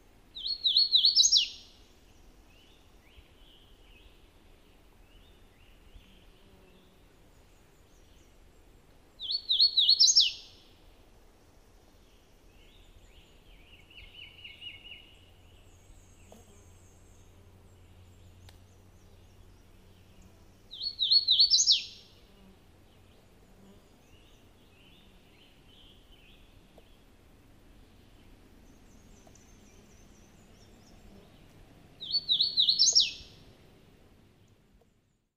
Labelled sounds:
Hooded Warbler (Setophaga citrina)
- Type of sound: song